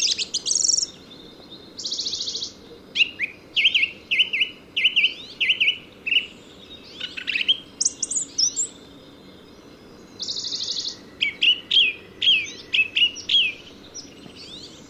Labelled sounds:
Song Thrush (Turdus philomelos)
- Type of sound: song